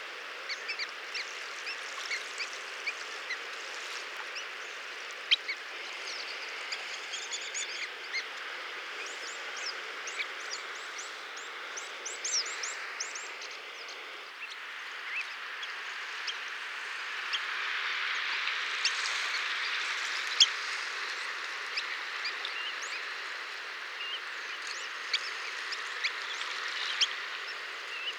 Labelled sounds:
Sanderling (Calidris alba)
- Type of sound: call